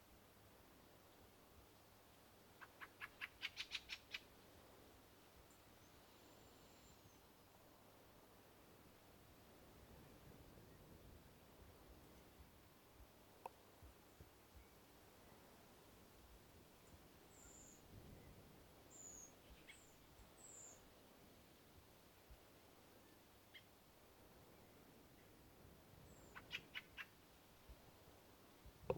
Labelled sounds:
Ring Ouzel (Turdus torquatus)
- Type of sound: call